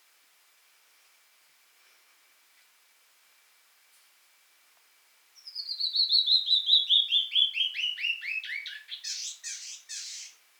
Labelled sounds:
Canyon Wren (Catherpes mexicanus)
- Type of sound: song
- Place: Tucson, Pima County, Arizona, United States
- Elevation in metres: 800
- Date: 2018-04-10 10:00
- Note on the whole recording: Inside the house. He comes in frequently. I think he thinks our house is his cave